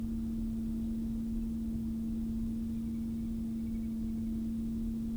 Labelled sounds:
Little Grebe (Tachybaptus ruficollis)
- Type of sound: nocturnal flight call
- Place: Arrondissement de Carpentras (near Bédoin), Vaucluse, Provence-Alpes-Côte d'Azur, France
- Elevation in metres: 340
- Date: 2022-04-20 00:00